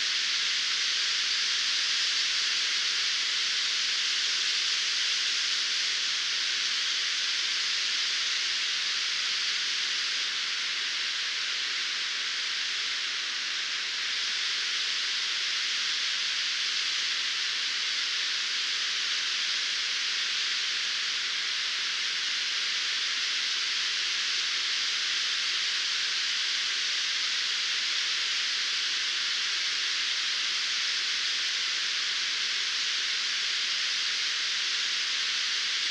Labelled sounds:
Brambling (Fringilla montifringilla)
- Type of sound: call